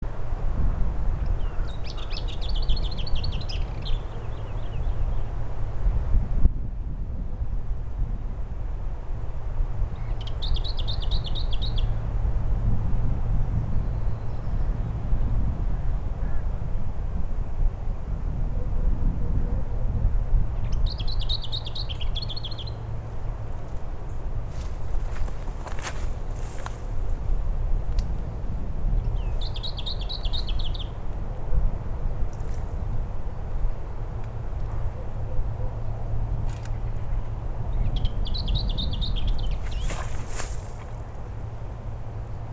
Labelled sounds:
Lesser Whitethroat (Curruca curruca)
- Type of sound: song
- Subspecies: blythi
- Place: Noyabrsk, Gorod Noyabr'sk, Yamalo-Nenetskiy, Russian Federation
- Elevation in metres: 90
- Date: 2018-05-31 10:00